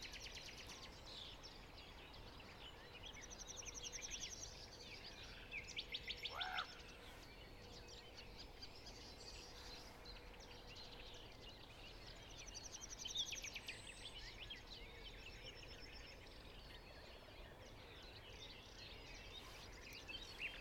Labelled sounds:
Northern Raven (Corvus corax)
- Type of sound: call